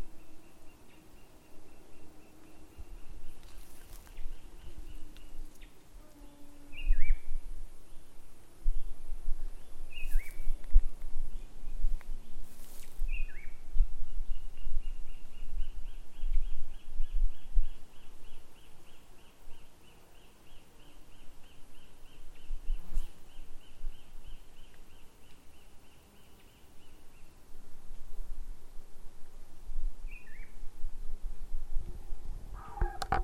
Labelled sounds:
Grey-breasted Wood Wren (Henicorhina leucophrys)
- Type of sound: song